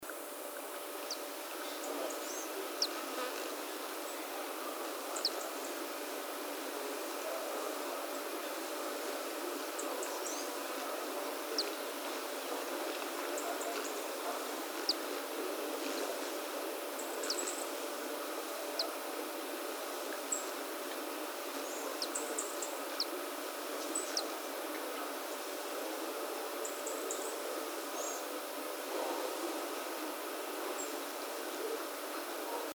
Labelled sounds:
Frilled Coquette (Lophornis magnificus)
- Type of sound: call
- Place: Hotel do Ype, Itatiaia NP, Rio de Janeiro state, Brazil
- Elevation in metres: 1125
- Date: 2006-03-07 15:20
- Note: Natural calls from a female as it foraged in planted Pentas at hotel